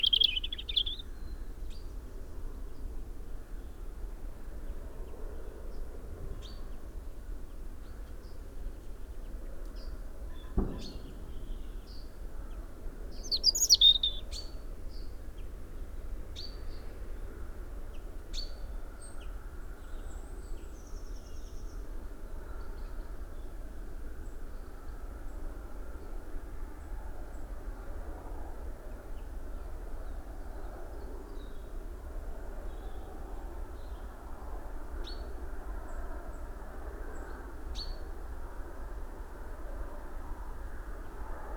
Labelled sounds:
European Robin (Erithacus rubecula)
- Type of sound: song
- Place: Ryedale District (near West Lutton), North Yorkshire, England, United Kingdom
- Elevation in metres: 100
- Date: 2018-01-22 08:22